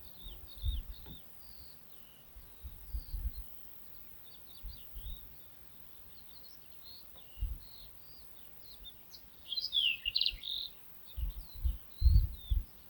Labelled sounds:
Black-headed Bunting (Emberiza melanocephala)
- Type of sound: song